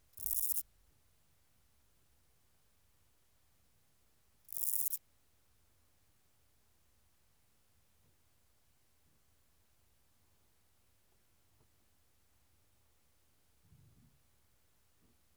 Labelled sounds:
Meadow Grasshopper (Pseudochorthippus parallelus)
- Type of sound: calling song, rivalry song
- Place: Amsterdam, Geuzenveld, Netherlands
- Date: 1993-07-30